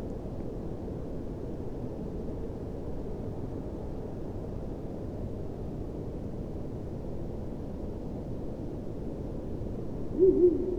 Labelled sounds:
Ural Owl (Strix uralensis)
- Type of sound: song